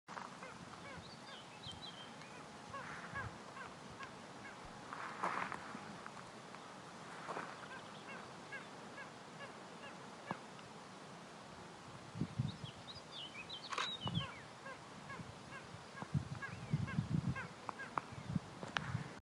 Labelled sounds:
Spanish Imperial Eagle (Aquila adalberti)
- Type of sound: flight call
- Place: Castelo Branco, Castelo Branco, Castelo Branco, Portugal
- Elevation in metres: 380
- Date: 2020-03-26 11:30